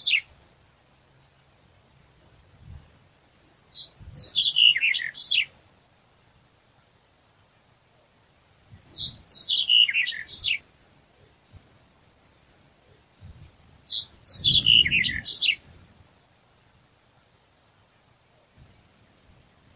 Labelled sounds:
Black-headed Bunting (Emberiza melanocephala)
- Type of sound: song